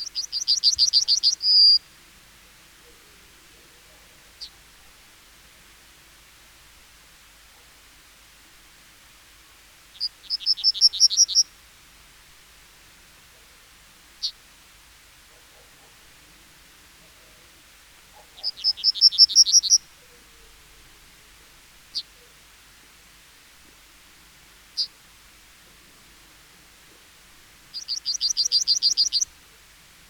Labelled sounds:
Yellowhammer (Emberiza citrinella)